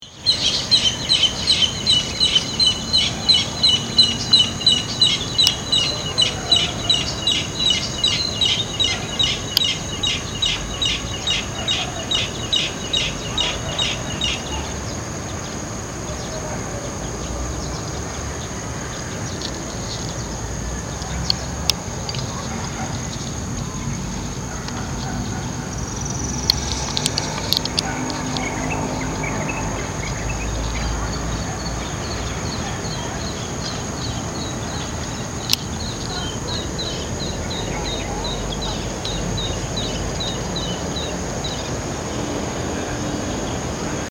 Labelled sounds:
Barred Rail (Hypotaenidia torquata)
- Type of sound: call
- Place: La Loma Catholic Cemetery, Caloocan City, Metro Manila, Philippines
- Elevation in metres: 20
- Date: 2014-12-27 07:06
- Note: Bird or birds were calling from a grassy area around some trees. Call followed that of the White-breasted Swamphen (Amaurornis phoenicurus) ( Record XC210170 ). The call is followed by another bird much further away which starts at the 31st second